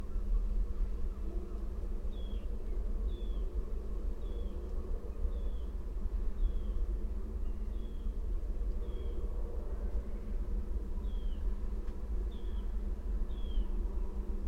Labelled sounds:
Dunlin (Calidris alpina)
- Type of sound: nocturnal flight call
- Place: Great Britain, North Yorkshire, England, United Kingdom
- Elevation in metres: 30
- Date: 2020-08-20 01:00